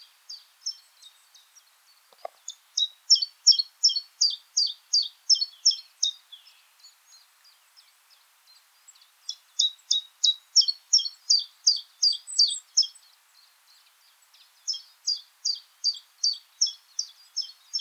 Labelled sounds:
Common Chiffchaff (Phylloscopus collybita)
- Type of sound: song